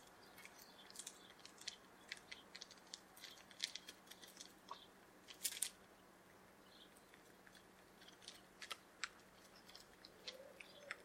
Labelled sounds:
Hooded Crow (Corvus cornix)